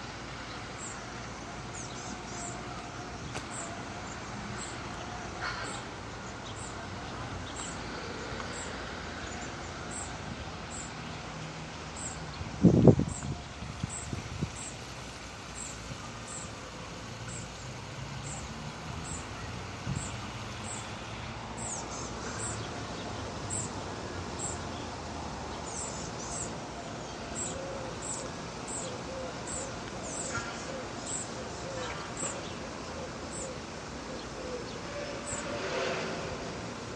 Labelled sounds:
European Pied Flycatcher (Ficedula hypoleuca)
- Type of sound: begging call
- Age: juvenile
- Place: Observatorielunden (near Stockholm), Stockholm Municipality, Stockholms län, Sweden
- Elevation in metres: 40
- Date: 2023-06-27 06:00